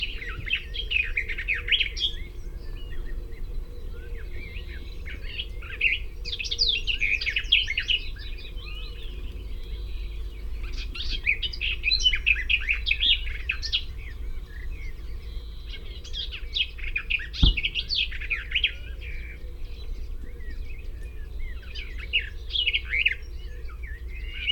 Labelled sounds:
Garden Warbler (Sylvia borin)
- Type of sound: song
- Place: Ryedale District (near West Lutton), North Yorkshire, England, United Kingdom
- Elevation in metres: 100
- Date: 2007-06-17
- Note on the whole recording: Garden warbler song ... not filtered ... parabolic ... background noise ... early morning